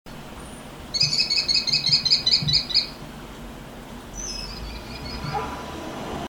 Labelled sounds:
American Kestrel (Falco sparverius)
- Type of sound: song
- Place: miraflores, Boyaca, Colombia
- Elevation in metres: 1800
- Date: 2011-06-03 08:00